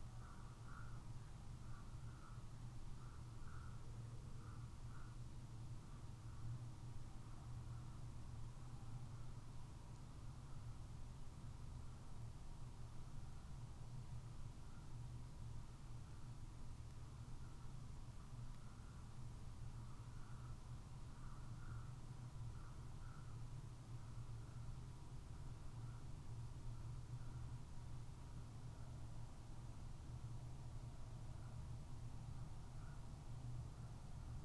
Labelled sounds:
Tawny Owl (Strix aluco)
- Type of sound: call